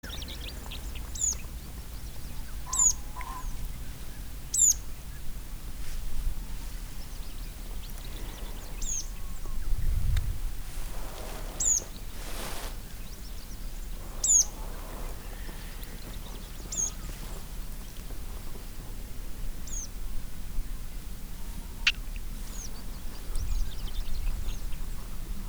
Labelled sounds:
Red-throated Pipit (Anthus cervinus)
- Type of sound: flight call
- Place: Khasanskiy rayon, Primorskiy kray, Russian Federation
- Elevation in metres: 130
- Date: 2015-05-07 07:30